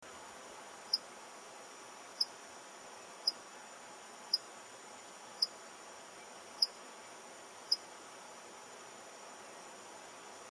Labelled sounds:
Scissor-tailed Nightjar (Hydropsalis torquata)
- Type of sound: call
- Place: Cerro Arequita, Lavalleja, Uruguay
- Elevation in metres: 00
- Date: 2008-11-21 20:55